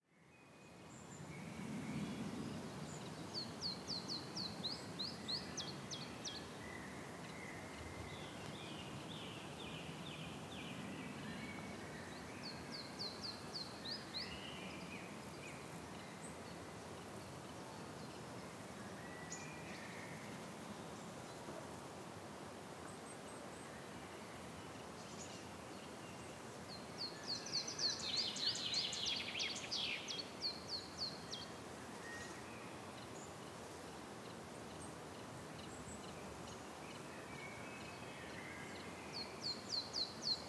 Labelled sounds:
Common Chiffchaff (Phylloscopus collybita)
- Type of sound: aberrant, song
- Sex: male
- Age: adult
- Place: Naturpark Stromberg-Heuchelberg, Baden-Württemberg, Germany
- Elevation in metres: 340
- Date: 2018-06-29 16:14
- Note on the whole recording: Seems to be a mix of song characteristics of Phylloscopus ibericus (downslurred / upslurred elements, and elements grouped in phases) and P. collybita ("chaff" calls, presong "tr" calls, elements uttered evenly without an accelerating part). Duration of song and highest frequency seems to be somewhat in between Common and Iberian. Edge of deciduous forest close to overgrown clearing. High-pass filter 75 Hz 48 dB, 400 Hz 6 dB. Cut 1 of 3. Aberrant songs in Naturpark Stromberg / Heuchelberg